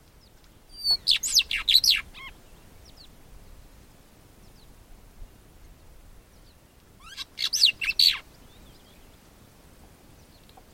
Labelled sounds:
Donaldson Smith's Sparrow-Weaver (Plocepasser donaldsoni)
- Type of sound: song